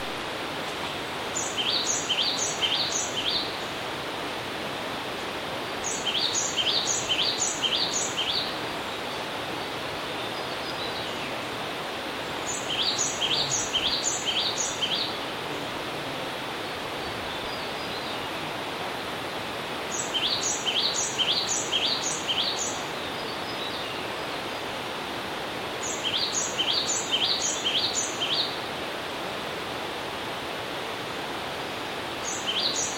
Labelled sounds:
Cinereous Tit (Parus cinereus)
- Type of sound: call
- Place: Gede Pangrango National Park, West Java Province, Java, Indonesia
- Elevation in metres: 1700
- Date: 2015-04-19 07:00